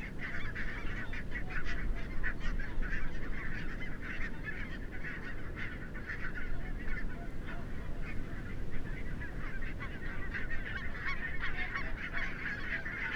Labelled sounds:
Barnacle Goose (Branta leucopsis)